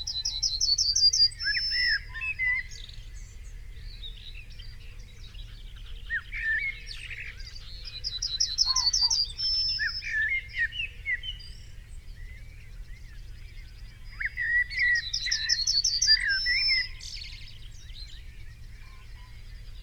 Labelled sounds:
Yellowhammer (Emberiza citrinella)
- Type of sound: song